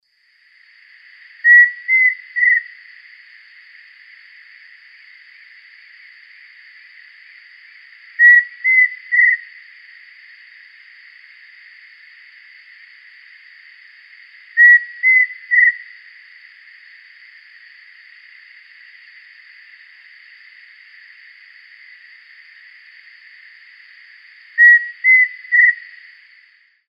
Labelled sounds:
Pheasant Cuckoo (Dromococcyx phasianellus)
- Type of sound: song
- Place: Establecimiento Los Picasos, Tres Marias, Formosa, Argentina
- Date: 2005-06-15